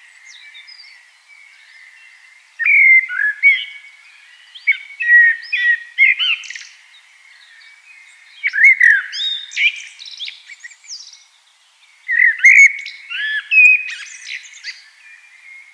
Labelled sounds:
Common Blackbird (Turdus merula)
- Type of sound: song